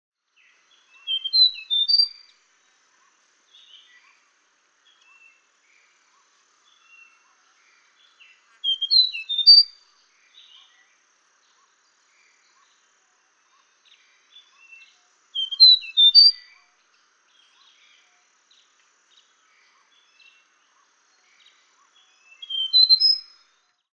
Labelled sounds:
Yellow-bellied Warbler (Abroscopus superciliaris)
- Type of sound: song
- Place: Eagle Nest, Sessni area and lower, Arrunachal Pradesh, India
- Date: 2018-04-02 07:00